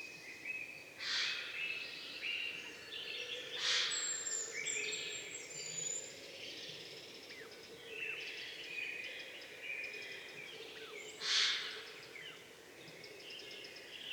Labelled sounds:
Hazel Grouse (Tetrastes bonasia)
- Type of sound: song